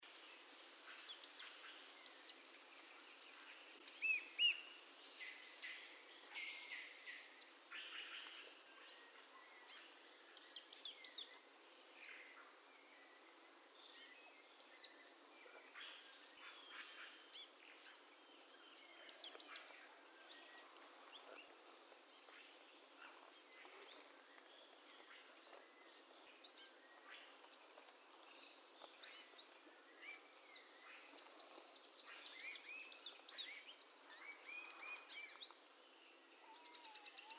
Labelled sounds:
Cherry-throated Tanager (Nemosia rourei)
- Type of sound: call, call/song?
- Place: Caetes, Espirito Santo, Brazil
- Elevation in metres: 1200
- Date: 2006-10-26 09:00